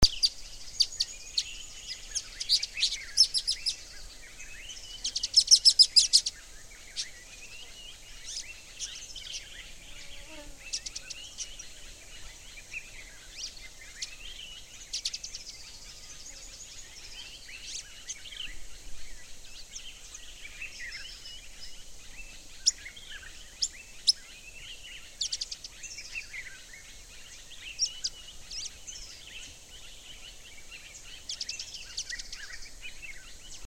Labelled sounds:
Speckled Mousebird (Colius striatus)
- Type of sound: call
- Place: Tent with a view' lodge, Saadani, Tanzania
- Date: 2008-01-26
- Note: foraging group